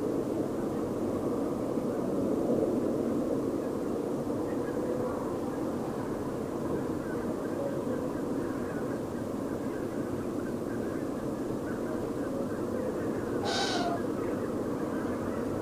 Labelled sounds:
Long-eared Owl (Asio otus)
- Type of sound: call